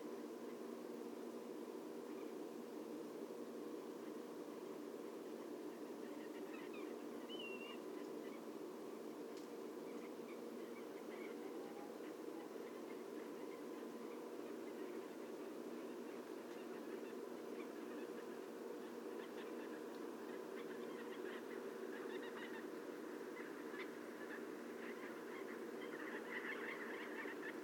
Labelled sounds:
Black-tailed Godwit (Limosa limosa)
- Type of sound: nocturnal flight call
- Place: Sandwich, Kent, England, United Kingdom
- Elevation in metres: 0
- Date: 2020-08-07 00:28
- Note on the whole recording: Flock passing overhead. Lowest 500hz filtered due to industrial noise